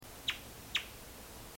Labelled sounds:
Ruddy Tody-Flycatcher (Poecilotriccus russatus)
- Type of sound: call
- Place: La Escalera, Sierra de Lema, Bolívar, Venezuela
- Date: 2008-08-12